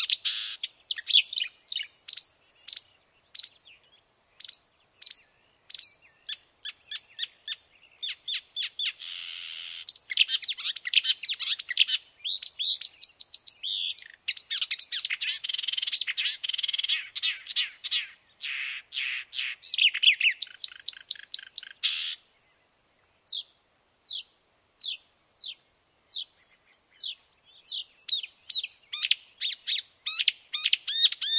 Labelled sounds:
Marsh Warbler (Acrocephalus palustris)